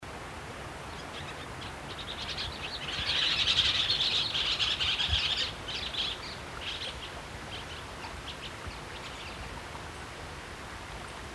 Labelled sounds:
Andean Parakeet (Bolborhynchus orbygnesius)
- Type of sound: birds taking off
- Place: Argentina Salta: Finca El Candado 2920 call, calls of, Argentina
- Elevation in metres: 18
- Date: 2009-03-28 09:00